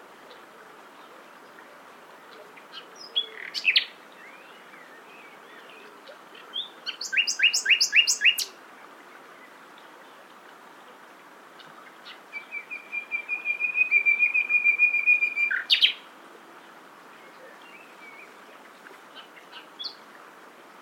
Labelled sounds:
Common Nightingale (Luscinia megarhynchos)
- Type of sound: song